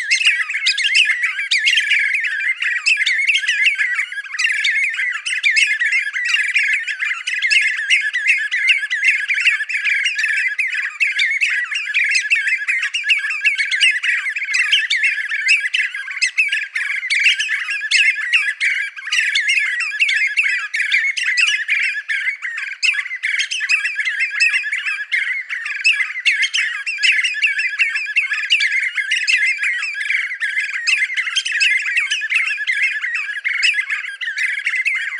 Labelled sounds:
Black-fronted Nunbird (Monasa nigrifrons)
- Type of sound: song